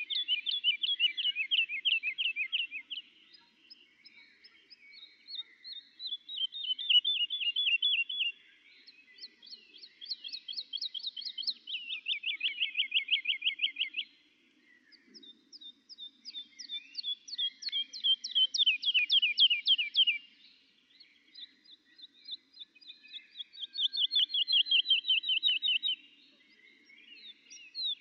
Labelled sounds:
Woodlark (Lullula arborea)